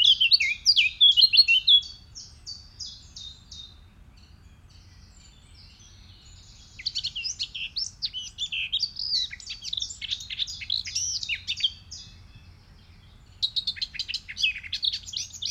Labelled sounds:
Eurasian Blackcap (Sylvia atricapilla)
- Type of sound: song